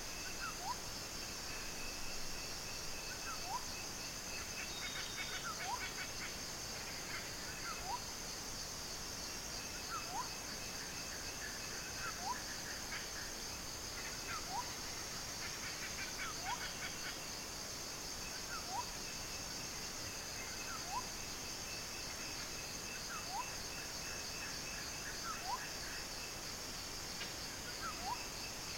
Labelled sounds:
Western Oriole (Oriolus brachyrynchus)
- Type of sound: song